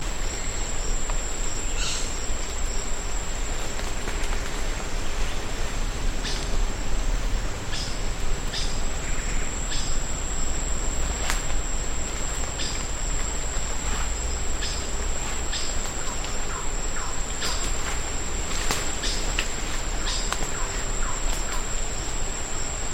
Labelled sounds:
Plain-brown Woodcreeper (Dendrocincla fuliginosa)
- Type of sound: call
- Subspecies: rufoolivacea
- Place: Bacia 125, Santarém, PA, Brazil
- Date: 2011-02-07